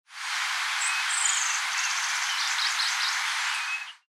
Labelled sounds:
Yellow-breasted Brushfinch (Atlapetes latinuchus)
- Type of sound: song
- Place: Bosque Paja Blanca, Chota, Cajamarca, Peru
- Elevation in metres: 2900
- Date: 2008-08-06 06:44
- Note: Recorded only once in very humid forest